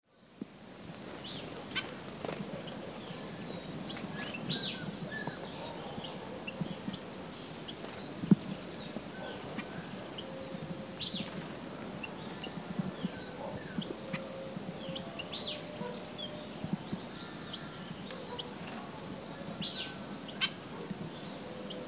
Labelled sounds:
Golden-rumped Euphonia (Chlorophonia cyanocephala)
- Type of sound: call
- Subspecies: insignis
- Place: Parque Universitario (PUEAR), Universidad Nacional de Loja, Loja, Ecuador
- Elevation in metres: 2300
- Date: 2014-11-01 09:30